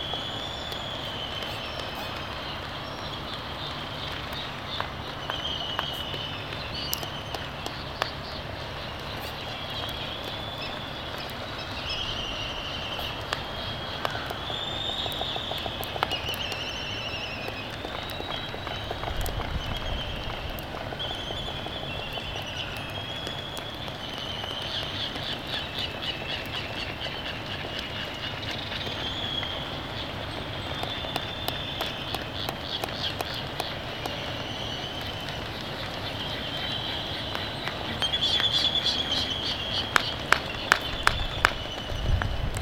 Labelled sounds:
Laysan Albatross (Phoebastria immutabilis)